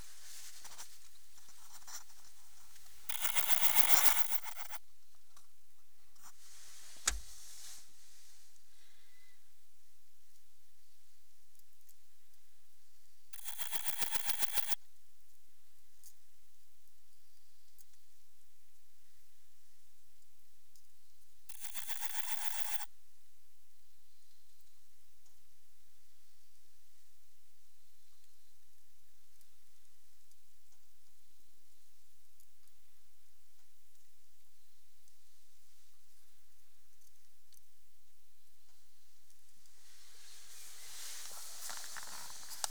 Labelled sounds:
Chelmos Greek Bush-cricket (Parnassiana chelmos)
- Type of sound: calling song